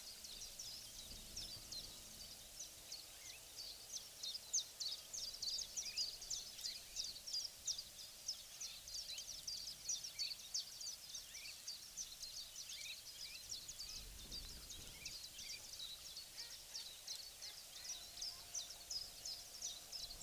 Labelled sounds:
Common Chiffchaff (Phylloscopus collybita)